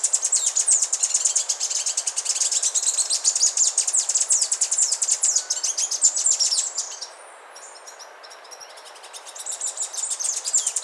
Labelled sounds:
Oleaginous Hemispingus (Sphenopsis frontalis)